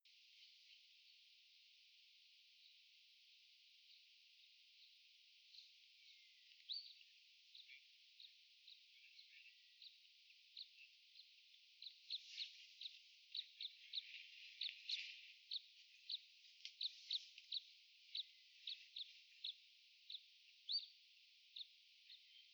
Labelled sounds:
Red Crossbill (Loxia curvirostra)
- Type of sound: flight call
- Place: Rhenen, Rhenen, Utrecht, Netherlands
- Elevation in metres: 20
- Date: 2015-09-25 10:06
- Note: Type C